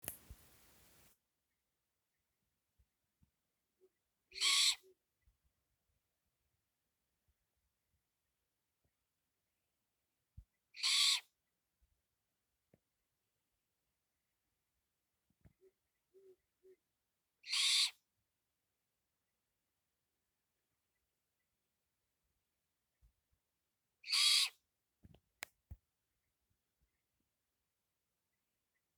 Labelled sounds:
Great Horned Owl (Bubo virginianus)
- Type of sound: call
- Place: Murillo, Tolima, Colombia
- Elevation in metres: 3900
- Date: 2018-02-03 18:30